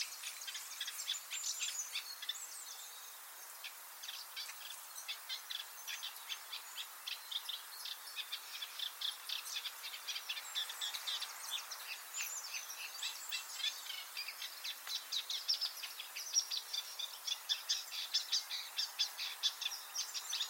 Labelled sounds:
Eurasian Reed Warbler (Acrocephalus scirpaceus)
- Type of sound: song